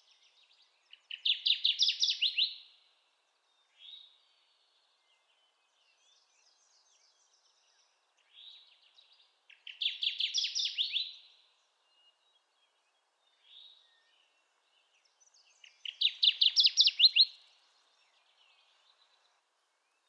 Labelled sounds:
Kirtland's Warbler (Setophaga kirtlandii)
- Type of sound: song